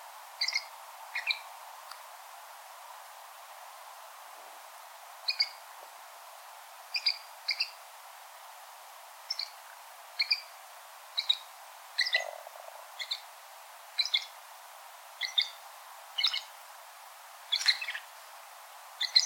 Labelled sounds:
Great Grey Shrike (Lanius excubitor)
- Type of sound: song